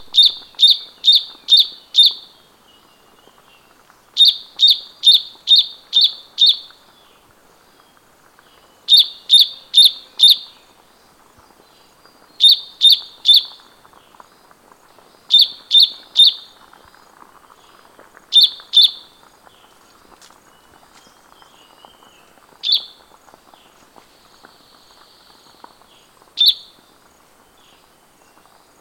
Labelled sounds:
Hill Prinia (Prinia superciliaris)
- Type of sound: song
- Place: Doi Lang West Slope, Doi Pha Hom Pok National Park, Fang, Chiang Mai, Thailand
- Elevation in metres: 1700
- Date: 2014-02-26 16:15
- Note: One in grasses at edge of evergreen forest slope, along the road at 1600m